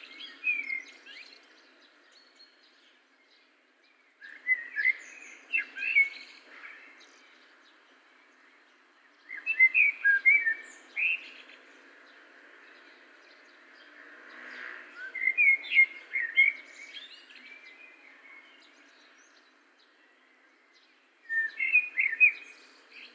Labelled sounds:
Common Blackbird (Turdus merula)